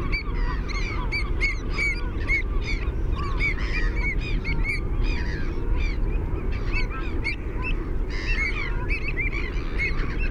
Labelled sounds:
Pied Avocet (Recurvirostra avosetta)
- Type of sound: call